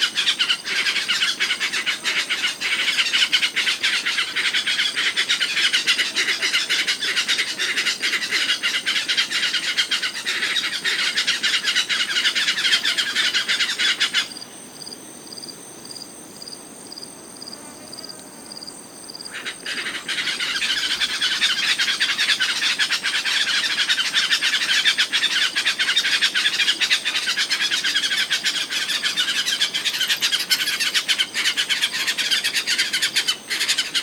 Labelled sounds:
Roviana Rail (Hypotaenidia rovianae)
- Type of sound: song